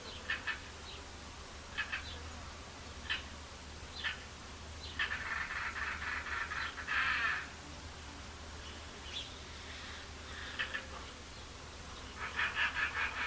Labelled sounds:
European Roller (Coracias garrulus)
- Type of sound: call